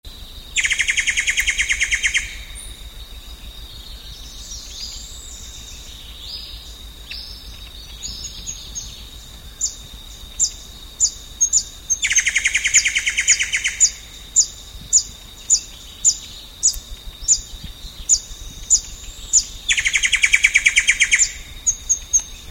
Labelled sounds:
Giant Antshrike (Batara cinerea)
- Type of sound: call
- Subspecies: argentina
- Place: Río Itacua, Santa Cruz, Bolivia
- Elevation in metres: 850
- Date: 1998-07-24 7:52
- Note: Vocalizing bird not seen but a female showed strong, non-vocal response to playback